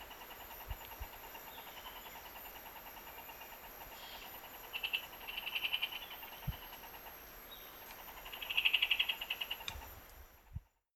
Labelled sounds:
Chiriqui Foliage-gleaner (Automolus exsertus)
- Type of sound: call
- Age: adult
- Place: Esquipulas, Quepos. Puntarenas, Costa Rica
- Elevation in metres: 260
- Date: 2020-04-12 10:30
- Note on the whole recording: Recording filtered to rid of environmental noise. 2 birds were singing and approaching, no playback used. Then as they got close they began to call this way, following each other